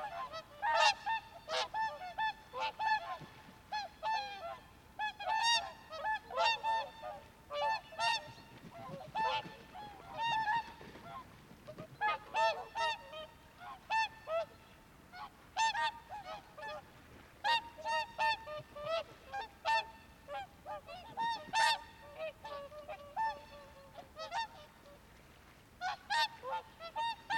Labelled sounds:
Whooper Swan (Cygnus cygnus)
- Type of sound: call